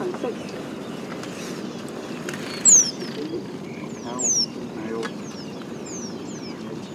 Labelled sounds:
Chinese Penduline Tit (Remiz consobrinus)
- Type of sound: flight call
- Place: Mai Po Nature Reserve, New Territories, Hong Kong, China
- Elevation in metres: 10
- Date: 2021-11-19 07:30